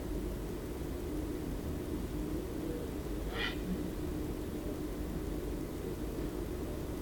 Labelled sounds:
Grey Heron (Ardea cinerea)
- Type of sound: nocturnal flight call
- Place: Uppsala, Uppsala, Uppsala län, Sweden
- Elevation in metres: 30
- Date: 2022-08-13 03:13
- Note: Nocmig in suburban Uppsala with Telinga parablic and Zoom F2